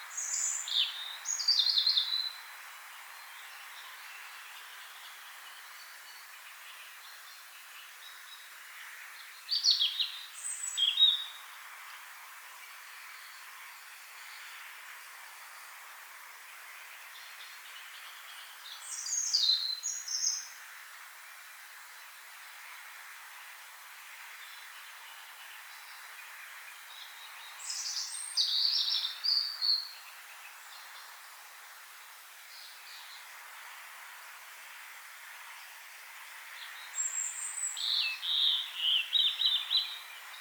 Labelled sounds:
European Robin (Erithacus rubecula)
- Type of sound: song